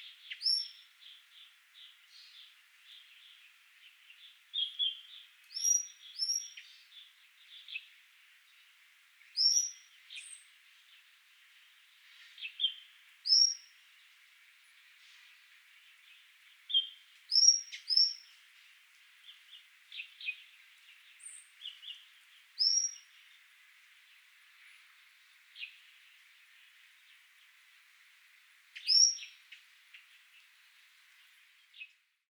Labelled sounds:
Black-breasted Thrush (Turdus dissimilis)